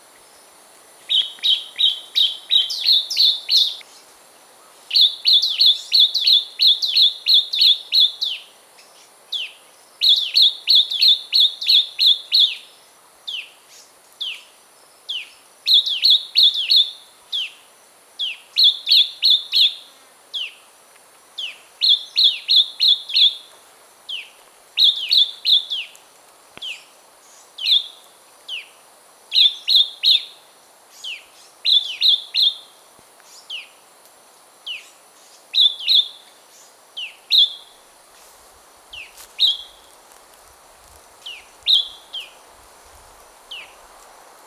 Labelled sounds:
Hill Prinia (Prinia superciliaris)
- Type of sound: song
- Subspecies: klossi
- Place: Phường 4 (near Thành phố Đà Lạt), Thành phố Đà Lạt, Lâm Đồng, Vietnam
- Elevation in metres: 1400
- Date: 2018-03-28 14:45
- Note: Two birds duetting. In mixed pine-broadleaf forest along track